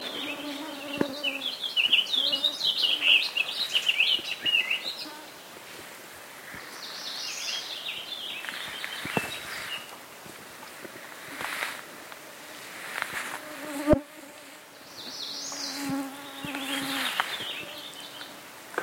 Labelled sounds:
Purple Finch (Haemorhous purpureus)
- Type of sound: song
- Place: Algonquin Highlands, Haliburton County, Ontario, Canada
- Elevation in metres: 380
- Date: 2015-06-27 11:00
- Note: Singing from around feeder nextdoor